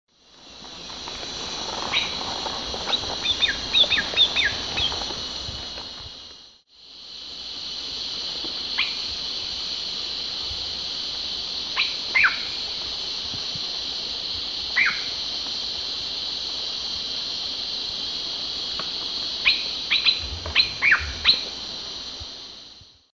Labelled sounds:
Ecuadorian Cacique (Cacicus sclateri)
- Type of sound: song, calls
- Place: Napo: Archidona, Ecuador
- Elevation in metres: 600
- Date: 1999-08-06